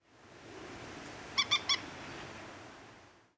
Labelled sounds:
Common Moorhen (Gallinula chloropus)
- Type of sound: nocturnal flight call
- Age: adult
- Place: Baix Ebre (near L'Ametlla de Mar), Tarragona, Catalunya, Spain
- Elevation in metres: 20
- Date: 2023-04-22 00:30